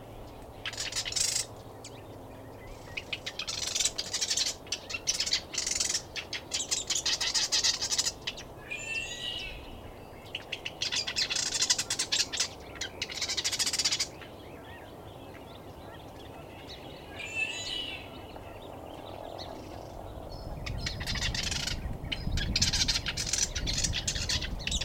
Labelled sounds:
Marsh Wren (Cistothorus palustris)
- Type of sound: song